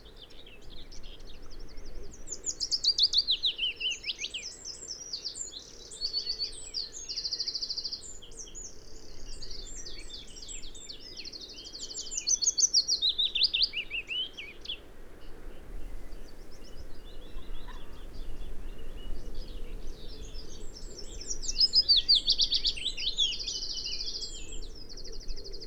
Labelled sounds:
Willow Warbler (Phylloscopus trochilus)
- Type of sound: song